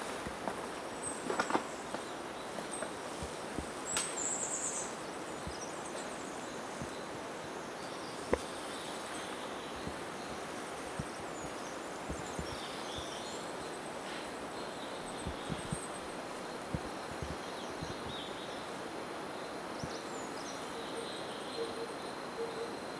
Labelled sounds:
Ferruginous Flycatcher (Muscicapa ferruginea)
- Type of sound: call, song
- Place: Alishan Township, Chiayi County, Taiwan
- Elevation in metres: 3200
- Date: 2022-06-16 08:01